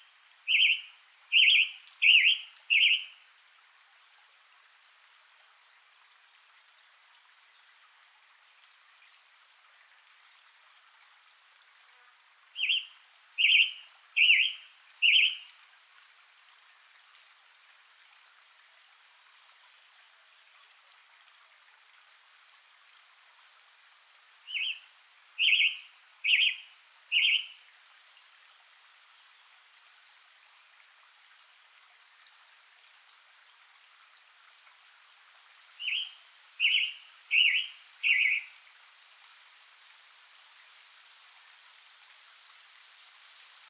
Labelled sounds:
Flame-colored Tanager (Piranga bidentata)
- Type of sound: song